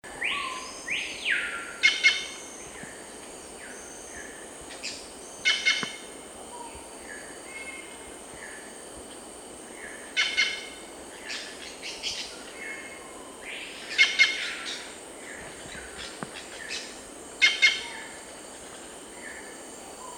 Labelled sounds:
Plush-crested Jay (Cyanocorax chrysops)
- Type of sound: call
- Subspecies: insperatus
- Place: Novo Progresso, State of Pará, Brazil
- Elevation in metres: 260
- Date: 2019-06-18 07:00